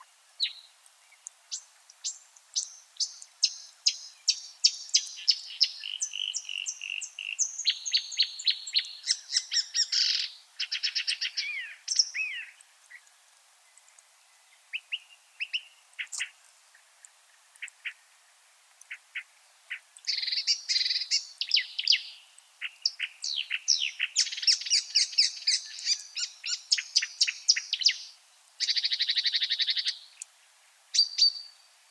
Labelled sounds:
Marsh Warbler (Acrocephalus palustris)
- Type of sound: song